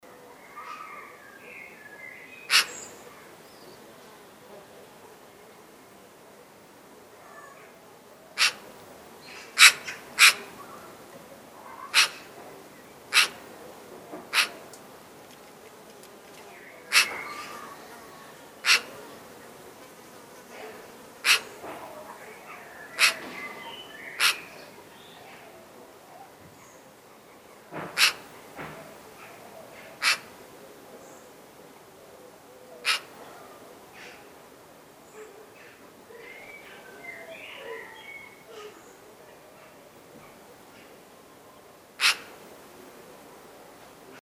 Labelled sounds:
Eurasian Magpie (Pica pica)
- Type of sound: call
- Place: Castricum, Castricum, Noord-Holland, Netherlands
- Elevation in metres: 0
- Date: 2017-06-01 17:45